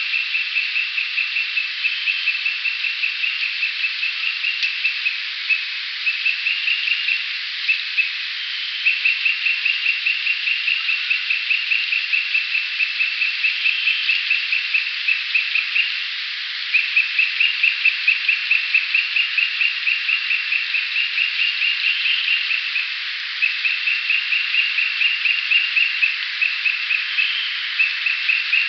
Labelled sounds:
Eurasian Nuthatch (Sitta europaea)
- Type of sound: call